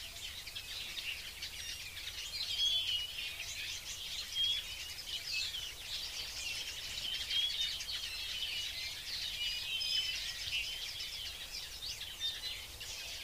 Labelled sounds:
Common Linnet (Linaria cannabina)